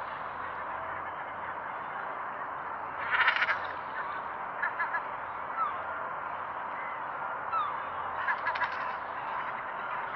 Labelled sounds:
Great Cormorant (Phalacrocorax carbo)
- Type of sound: call